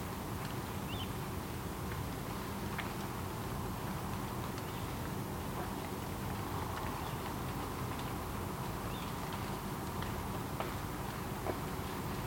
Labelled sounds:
Eurasian Oystercatcher (Haematopus ostralegus)
- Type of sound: nocturnal flight call
- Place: Kalmthout, Antwerpen, Vlaanderen, Belgium
- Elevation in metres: 20
- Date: 2020-08-30 02:00